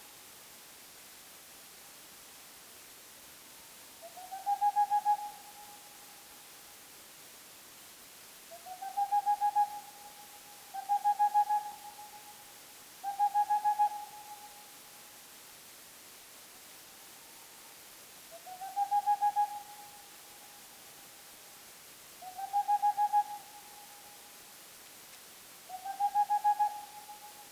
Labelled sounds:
Boreal Owl (Aegolius funereus)
- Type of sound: song